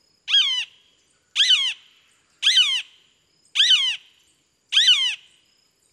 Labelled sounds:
Ridgway's Hawk (Buteo ridgwayi)
- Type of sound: call
- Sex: male
- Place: Paraiso Caño Hondo, Hato Mayor, Dominican Republic
- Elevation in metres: 20
- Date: 2016-03-15 16:30